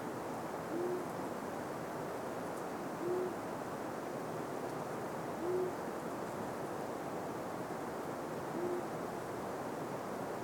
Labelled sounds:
Long-eared Owl (Asio otus)
- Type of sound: song